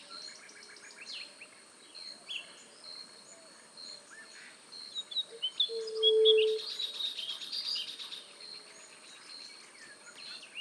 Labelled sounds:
White-tipped Dove (Leptotila verreauxi)
- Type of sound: song